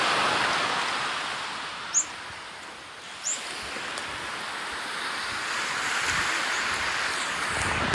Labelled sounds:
Water Pipit (Anthus spinoletta)
- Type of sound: call, flight call
- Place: Marazion, Cornwall, England, United Kingdom
- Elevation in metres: 10
- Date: 2022-01-13 15:30